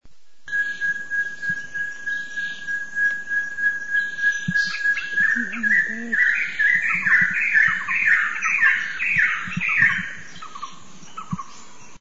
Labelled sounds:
Green-legged Partridge (Tropicoperdix chloropus)
- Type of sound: song
- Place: Khao Yai National Park, Nakhon Ratchasima, Thailand